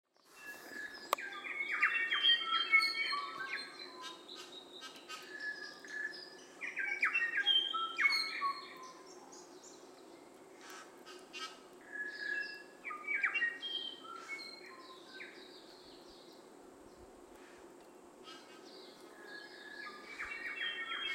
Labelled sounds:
New Zealand Bellbird (Anthornis melanura)
- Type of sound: song
- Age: adult
- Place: Harwoods Hole, Canaan Downs, Tasman, New Zealand
- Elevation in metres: 750
- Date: 2014-04-06 14:00
- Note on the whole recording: Chorus of bellbirds on the drive track in to Harwoods Hole